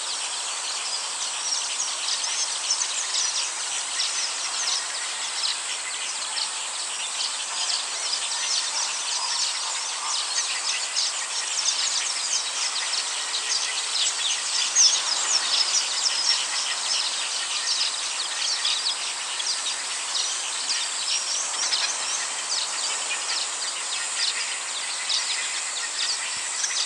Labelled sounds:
Eastern Golden Weaver (Ploceus subaureus)